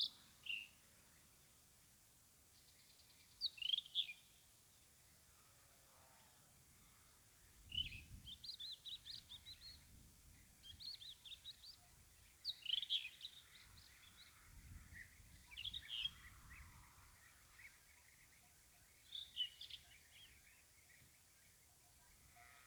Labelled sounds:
Rufous-tailed Scrub Robin (Cercotrichas galactotes)
- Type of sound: song